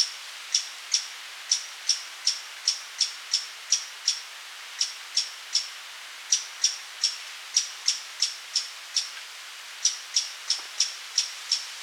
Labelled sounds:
Plain Flowerpecker (Dicaeum minullum)
- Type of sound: alarm call